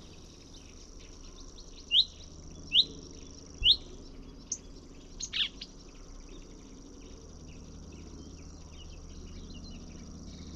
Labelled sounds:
Marsh Warbler (Acrocephalus palustris)